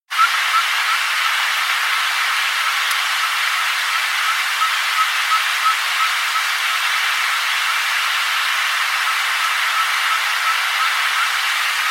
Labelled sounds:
Ferruginous Pygmy Owl (Glaucidium brasilianum)
- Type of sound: song
- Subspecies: cactorum
- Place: Organ Pipe Cactus National Monument, Pima County, Arizona, United States
- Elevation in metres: 500
- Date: 2015-03-14 19:00